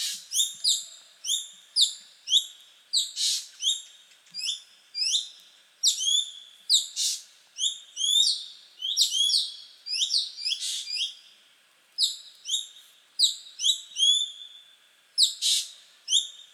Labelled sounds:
Hair-crested Drongo (Dicrurus hottentottus)
- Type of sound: song